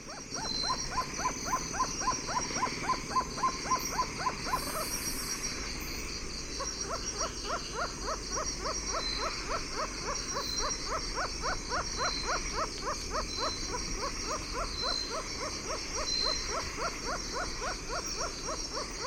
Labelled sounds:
Speckled Boobook (Ninox punctulata)
- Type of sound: call
- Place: Toraut, Sulawesi, Indonesia
- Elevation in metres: 240
- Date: 2017-08-01 20:00